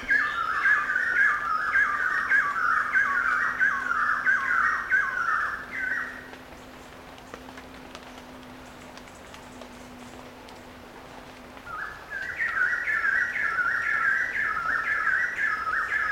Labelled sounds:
Chestnut Wood Quail (Odontophorus hyperythrus)
- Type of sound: song